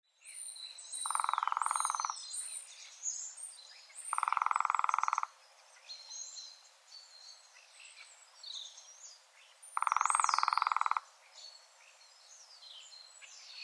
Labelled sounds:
Lesser Spotted Woodpecker (Dryobates minor)
- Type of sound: drumming
- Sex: male
- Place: Engelenberg Z, Meijendel, Wassenaar, ZH, Netherlands
- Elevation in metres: 5
- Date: 2014-03-24 07:30